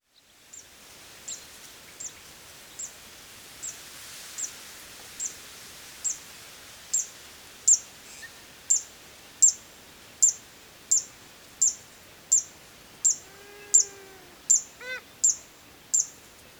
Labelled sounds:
Zitting Cisticola (Cisticola juncidis)
- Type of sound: flight call
- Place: Marjal dels Moros (Sagunt), Valencia, Comunidad Valenciana, Spain
- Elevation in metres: 0
- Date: 2020-06-30 11:29